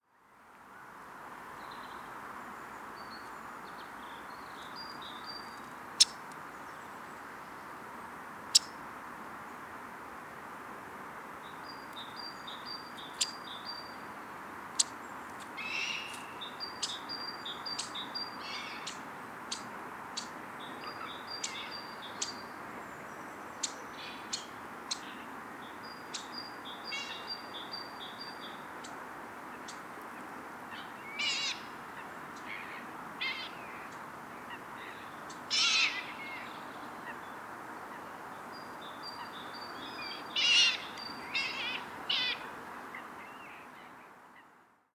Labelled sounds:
Cetti's Warbler (Cettia cetti)
- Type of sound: call
- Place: Coombe Country park, Coventry, Warwickshire, England, United Kingdom
- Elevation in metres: 80
- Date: 2021-03-09 14:18